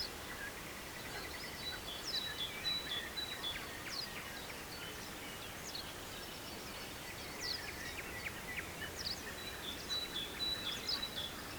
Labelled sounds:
Great Tit (Parus major)
- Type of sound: song